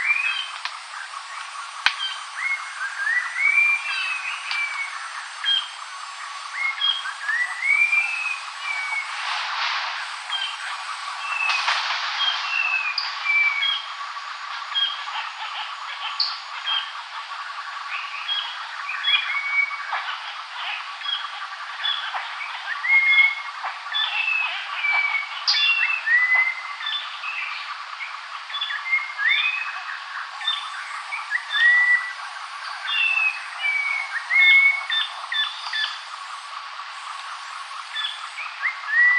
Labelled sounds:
Tanzanian Illadopsis (Illadopsis distans)
- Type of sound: song